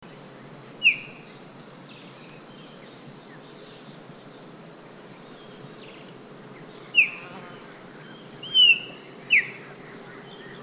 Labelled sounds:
Chopi Blackbird (Gnorimopsar chopi)
- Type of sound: call
- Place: Ipê - Belmonte, Bahia, Brazil
- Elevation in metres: 80
- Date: 2015-09-24 07:00
- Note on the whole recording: FCF01528 - Fonoteca Casa da Floresta